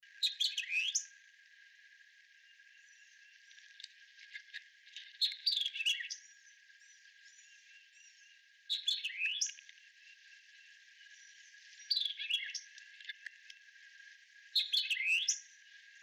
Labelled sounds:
White-eyed Vireo (Vireo griseus)
- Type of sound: song
- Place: Forth Hood, Texas, United States
- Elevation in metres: 260
- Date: 2010-05-14 09:30